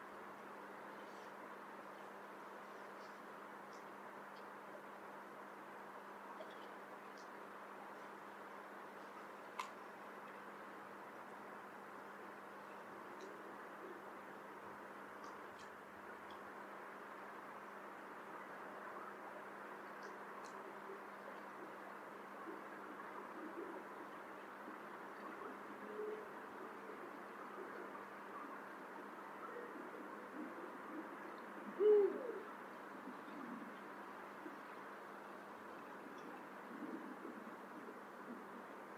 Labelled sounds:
Eurasian Eagle-Owl (Bubo bubo)